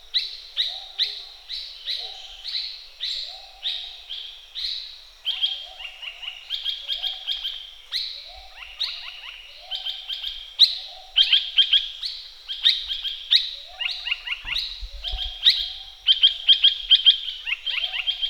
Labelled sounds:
Australian Logrunner (Orthonyx temminckii)
- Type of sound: call